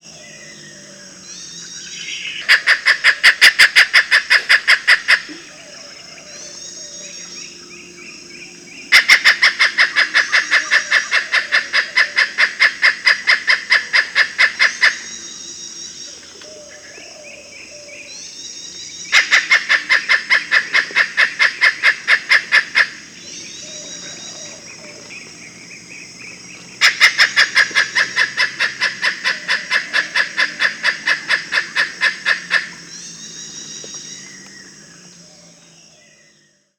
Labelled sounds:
Stork-billed Kingfisher (Pelargopsis capensis)
- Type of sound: call
- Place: Kinamatangan river Billit´s Lodge, Sabah Borneo, Malaysia
- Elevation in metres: 20
- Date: 2013-01-01 07:45